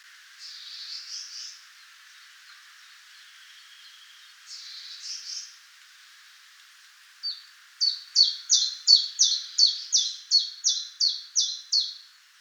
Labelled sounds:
Common Chiffchaff (Phylloscopus collybita)
- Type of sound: song